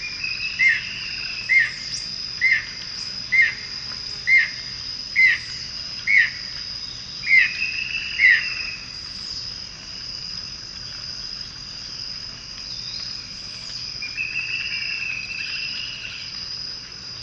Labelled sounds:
Channel-billed Toucan (Ramphastos vitellinus)
- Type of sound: call